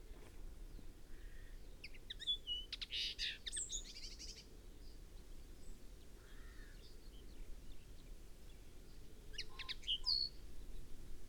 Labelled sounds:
Common Linnet (Linaria cannabina)
- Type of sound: song
- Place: Ryedale District (near West Lutton), North Yorkshire, England, United Kingdom
- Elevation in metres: 100
- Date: 2016-07-10 06:57